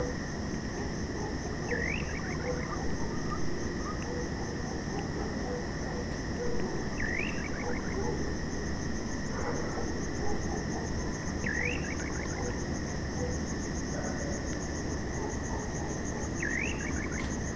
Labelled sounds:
Little Nightjar (Setopagis parvula)
- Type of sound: song
- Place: Rosario, Santa Fe, Argentina
- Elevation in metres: 30
- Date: 2023-12-01 22:02
- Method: in the hand